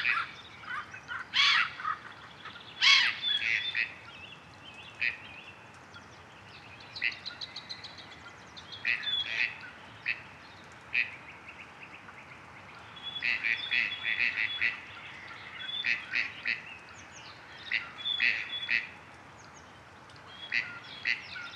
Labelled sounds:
Gadwall (Mareca strepera)
- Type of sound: call